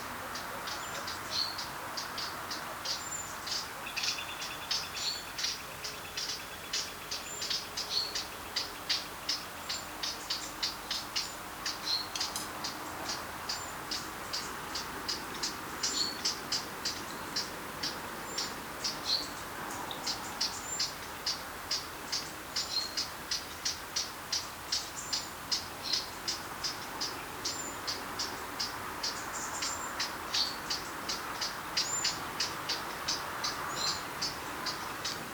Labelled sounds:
Eurasian Blackcap (Sylvia atricapilla)
- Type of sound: call